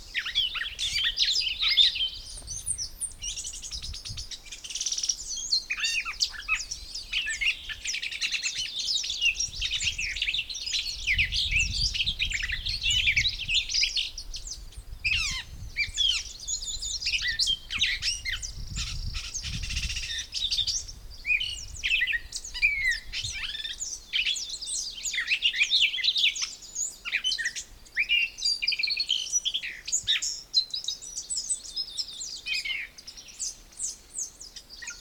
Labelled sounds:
Grey Catbird (Dumetella carolinensis)